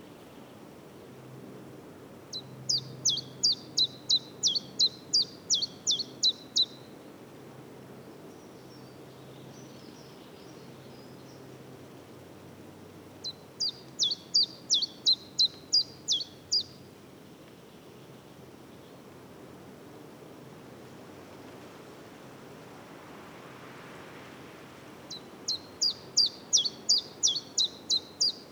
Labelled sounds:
Common Chiffchaff (Phylloscopus collybita)
- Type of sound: song
- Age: adult
- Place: Gmina Wilkowice (near Wilkowice), Powiat bielski, Województwo Śląskie, Poland
- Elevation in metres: 900
- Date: 2023-04-23 11:30
- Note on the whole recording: Mixed forest in low mountains. Bird singing from a low tree. No edit